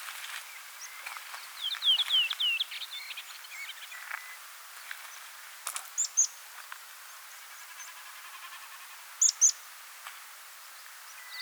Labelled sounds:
Meadow Pipit (Anthus pratensis)
- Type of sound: alarm call, call, metallic call
- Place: Western Region, Iceland
- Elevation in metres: 20
- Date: 2018-07-14 05:00